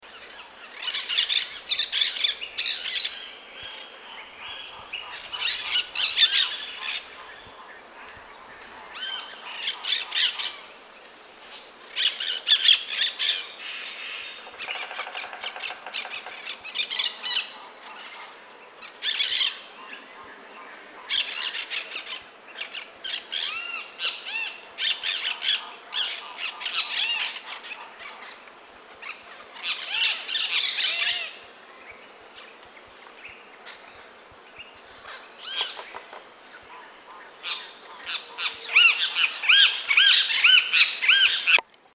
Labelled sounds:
Orange-fronted Parakeet (Eupsittula canicularis)
- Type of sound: call
- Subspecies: clarae
- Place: Tecuitata (pueblo), San Blas, Nayarit, Mexico
- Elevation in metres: 240
- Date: 2015-04-09 10:09